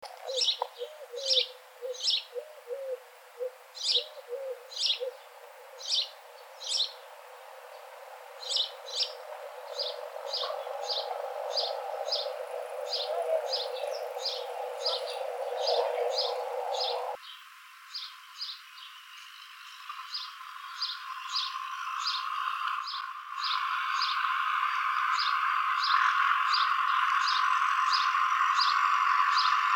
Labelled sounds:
Eurasian Tree Sparrow (Passer montanus)
- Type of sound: song
- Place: Bobingen / Schwettinger -in Bayern, Germany
- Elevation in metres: 516
- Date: 2019-07-18